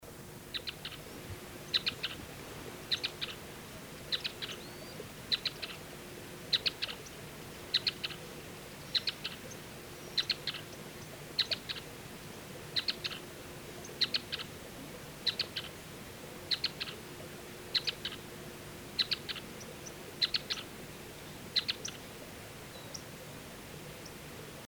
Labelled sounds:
Zimmer's Tapaculo (Scytalopus zimmeri)
- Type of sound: song
- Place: Salta: Finca El Candado, Argentina
- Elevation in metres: 2920
- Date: 2009-03-28 07:00
- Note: Tape ref. A 104-109